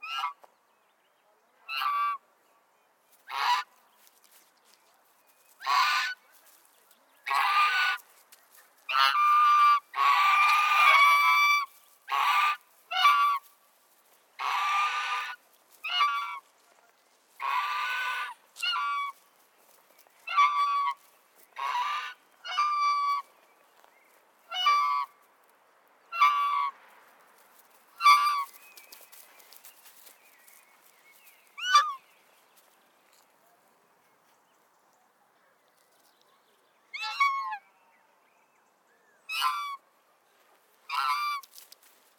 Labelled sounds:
Swan Goose (Anser cygnoides)
- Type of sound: alarm call